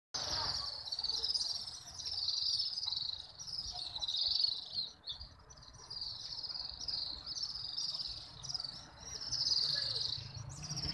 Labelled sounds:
Little Swift (Apus affinis)
- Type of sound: call
- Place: mianzini arusha city, Tanzania
- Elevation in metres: 1400
- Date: 2017-07-13 18:57